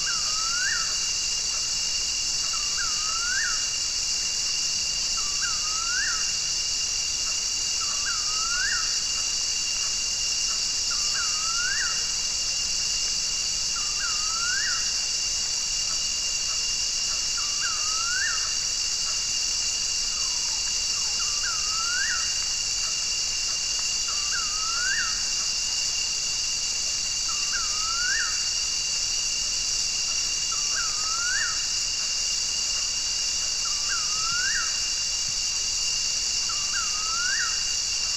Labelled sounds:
Silky-tailed Nightjar (Antrostomus sericocaudatus)
- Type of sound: song